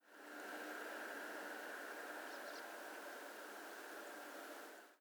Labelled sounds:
Barn Swallow (Hirundo rustica)
- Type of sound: flight call, nocturnal flight call
- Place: Tychy Hetmańska (near Tychy), Tychy, śląskie, Poland
- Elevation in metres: 260
- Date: 2020-10-02 01:07
- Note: Nocturnal recording in the city, high pass filter 300 hz 48 dB, ZOOM H1n